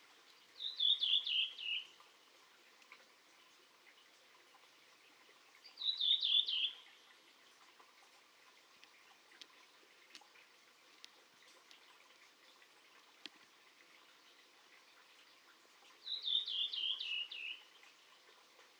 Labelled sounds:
Redwing (Turdus iliacus)
- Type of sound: song